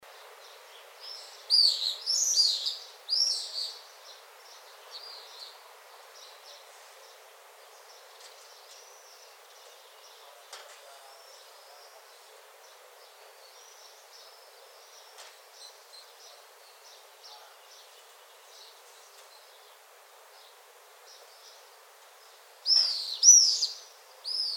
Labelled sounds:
Pallid Swift (Apus pallidus)
- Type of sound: call
- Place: Feijó, Almada, Setúbal, Portugal
- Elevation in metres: 60
- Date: 2018-07-07 09:00